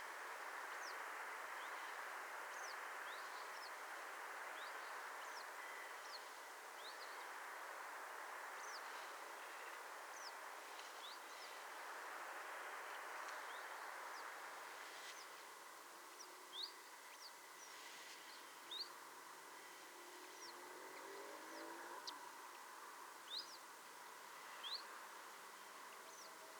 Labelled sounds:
Western Yellow Wagtail (Motacilla flava)
- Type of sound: flight call